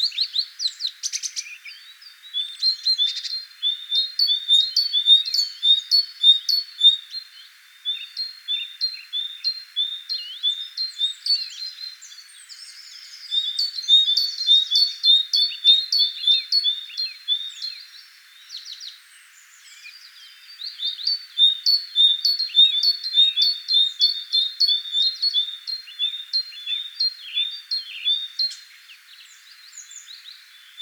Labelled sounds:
Great Tit (Parus major)
- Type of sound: song